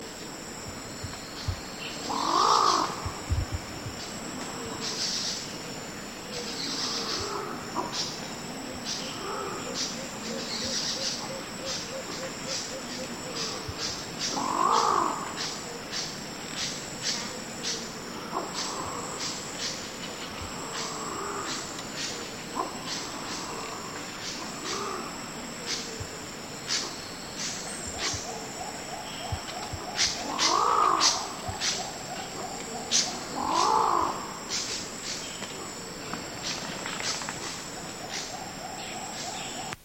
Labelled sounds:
White-tailed Monarch (Symposiachrus leucurus)
- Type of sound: call
- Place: Kai Besar, Indonesia
- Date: 1998-03-24
- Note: Previously published on AVoCet as AV5302. Certainty: slightly less than 100%. ID determined by: not specifically indicated; recordist normally sees birds recorded and indicates if any question. GPS: Estimate from Google Earth. Habitat: in quite good regenerating forest, edge of primary